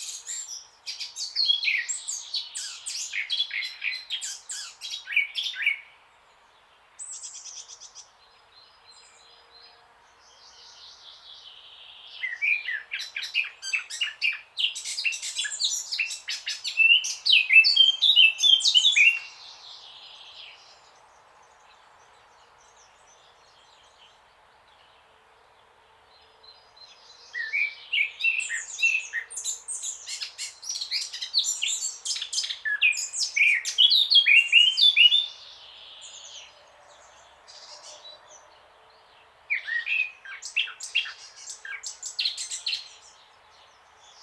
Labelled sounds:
Eurasian Blackcap (Sylvia atricapilla)
- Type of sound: song